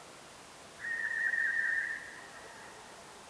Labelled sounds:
Western Barn Owl (Tyto alba)
- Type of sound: call, nocturnal flight call
- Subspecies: ernesti
- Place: Vescovato, Haute-Corse, Corse, France
- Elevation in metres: 50
- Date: 2020-04-11 23:30